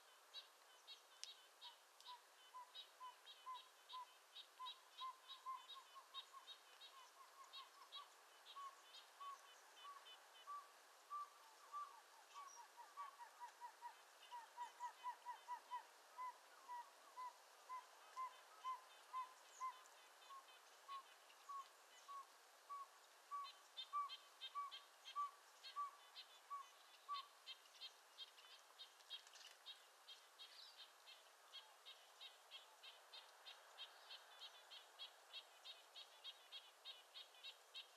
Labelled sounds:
Mountain Pygmy Owl (Glaucidium gnoma)
- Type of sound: call